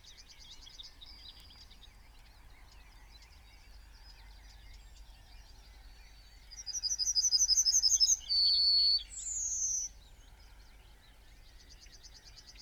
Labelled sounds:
Yellowhammer (Emberiza citrinella)
- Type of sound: song